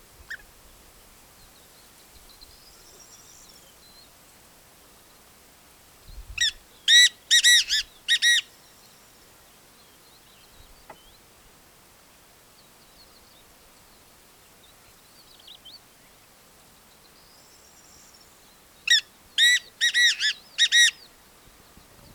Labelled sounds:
Black Francolin (Francolinus francolinus)
- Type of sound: song